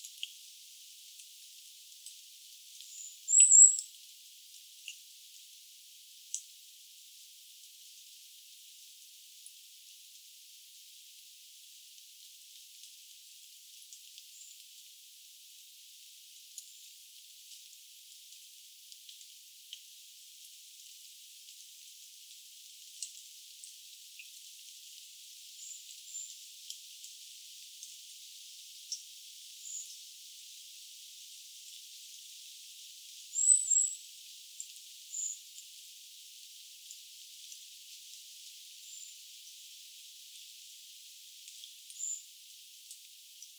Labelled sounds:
Goldcrest (Regulus regulus)
- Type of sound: call